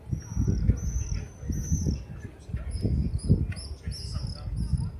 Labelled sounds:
Common Swift (Apus apus)
- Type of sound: flight call
- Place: Napoli, Città Metropolitana di Napoli, Campania, Italy
- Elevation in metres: 0
- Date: 2017-05-29 20:22